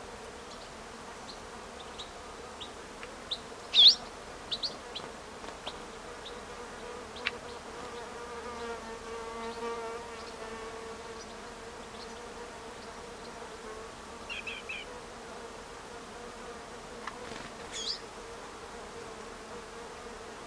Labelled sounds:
Common Rosefinch (Carpodacus erythrinus)
- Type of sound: call